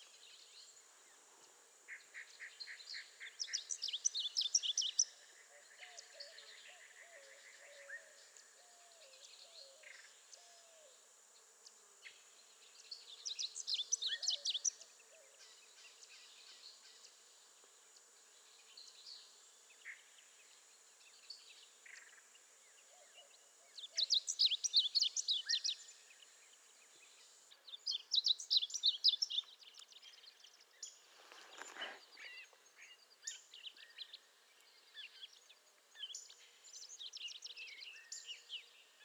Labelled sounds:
Varied Bunting (Passerina versicolor)
- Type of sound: song